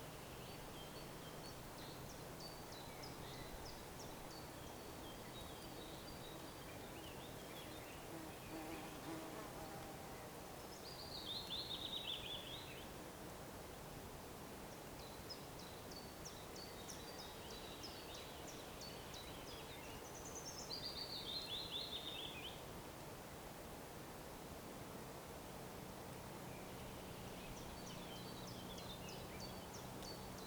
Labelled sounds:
Willow Warbler (Phylloscopus trochilus)
- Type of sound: song